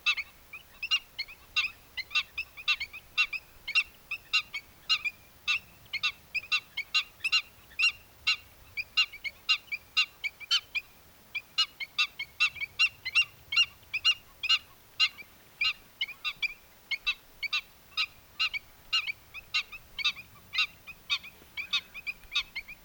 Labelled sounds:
Black-winged Stilt (Himantopus himantopus)
- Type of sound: call